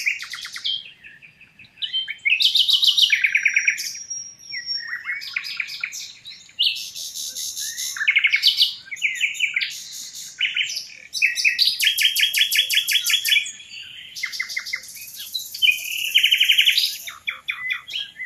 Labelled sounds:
Common Nightingale (Luscinia megarhynchos)
- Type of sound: song